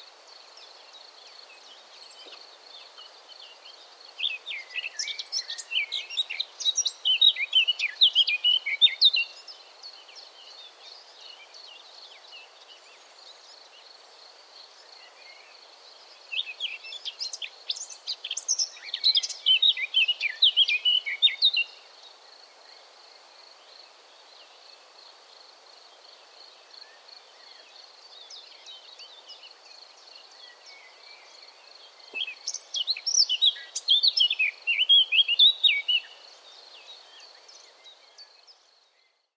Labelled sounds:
Eurasian Blackcap (Sylvia atricapilla)
- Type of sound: song